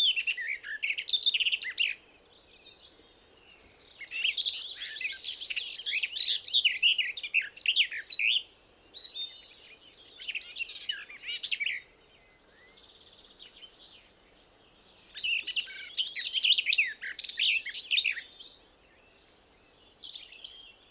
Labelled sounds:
Garden Warbler (Sylvia borin)
- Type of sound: song